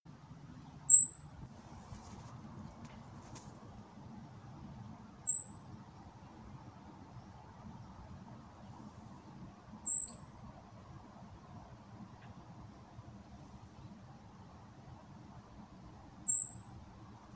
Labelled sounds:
Goldcrest (Regulus regulus)
- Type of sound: call
- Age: adult
- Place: Kupina, Velika Kopanica, Općina Oprisavci, Brod-Posavina County, Croatia
- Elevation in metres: 80
- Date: 2021-10-29 13:30
- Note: foraging; decidious woodland